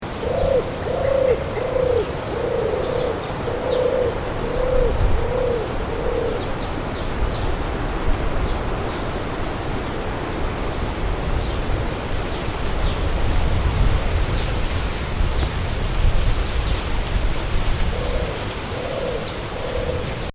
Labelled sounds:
Christmas Imperial Pigeon (Ducula whartoni)
- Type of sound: call
- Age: adult
- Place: Christmas Island National Park, Australia
- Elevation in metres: 240
- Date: 2015-08-30 10:30
- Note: Recorded with Zoom H2N in .wav format; normalized and converted to mp3